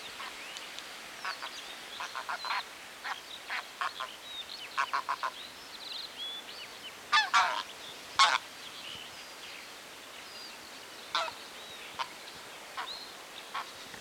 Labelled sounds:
Greylag Goose (Anser anser)
- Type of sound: flight call
- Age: adult
- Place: Polder nahe Stützkow, Germany
- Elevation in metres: 0
- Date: 2021-06-17 11:22